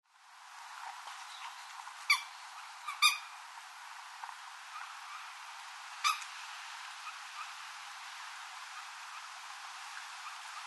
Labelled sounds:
Common Moorhen (Gallinula chloropus)
- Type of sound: call, various types of calls
- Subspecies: chloropus
- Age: adult
- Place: Svista, Vallentuna Municipality, Stockholms län, Sweden
- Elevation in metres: 5
- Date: 2020-06-11 23:30
- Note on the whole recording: Fox heard from 0'35" until c. 1'30"